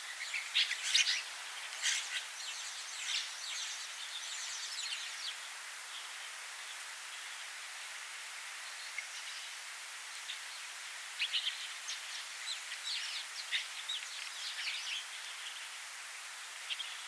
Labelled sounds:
Grey-crowned Rosy Finch (Leucosticte tephrocotis)
- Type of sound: call